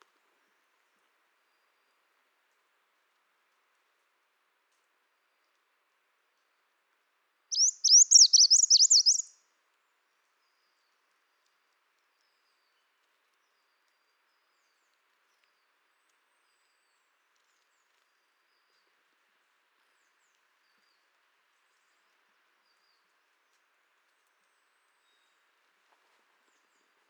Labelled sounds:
Hartert's Leaf Warbler (Phylloscopus goodsoni)